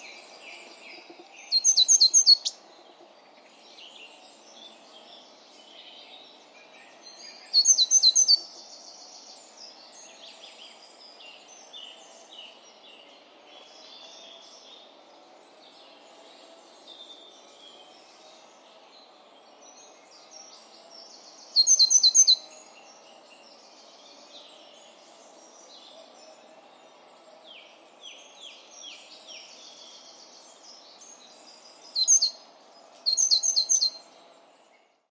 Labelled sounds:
Coal Tit (Periparus ater)
- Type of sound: song